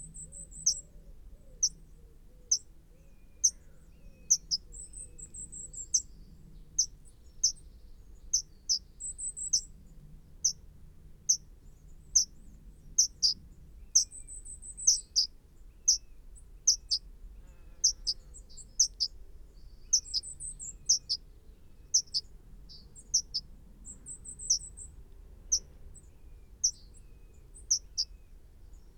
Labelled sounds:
Yellowhammer (Emberiza citrinella)
- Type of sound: call